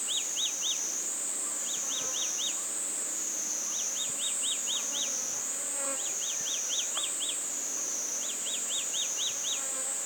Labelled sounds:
Green Shrike-babbler (Pteruthius xanthochlorus)
- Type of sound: call
- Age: adult
- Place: Hakha (near Sakta), Hakha, Chin State, Myanmar
- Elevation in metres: 1500
- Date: 2017-03-19 11:00